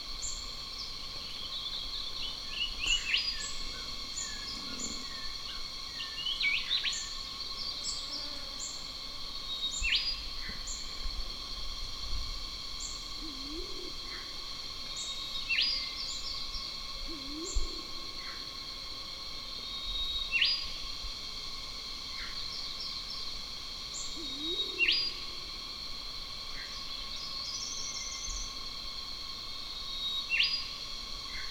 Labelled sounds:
Yellow-throated Whistler (Pachycephala macrorhyncha)
- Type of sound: song
- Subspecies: macrorhyncha
- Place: Masohi-Wahi Hwy., descent towards Wahai, Indonesia
- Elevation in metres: 850
- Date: 2013-02-14 08:00